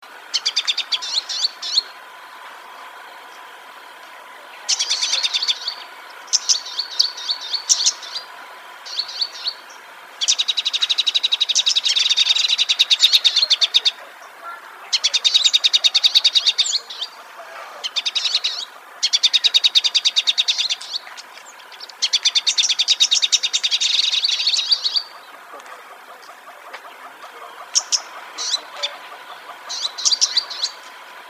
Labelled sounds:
Marico Sunbird (Cinnyris mariquensis)
- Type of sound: song
- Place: Letaba Camp, Kruger National Park, South Africa
- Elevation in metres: 230
- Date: 2011-10-22